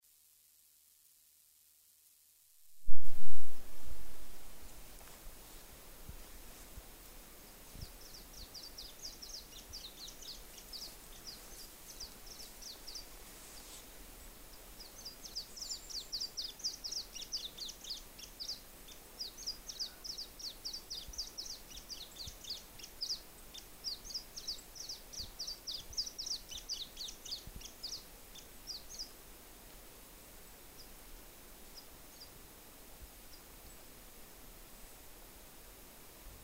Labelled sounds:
Chestnut-bellied Flowerpiercer (Diglossa gloriosissima)
- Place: Dusky-starfrontlet Reserve. Urrao. Antioquia, Colombia
- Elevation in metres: 3600
- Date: 2011-02-07 11:35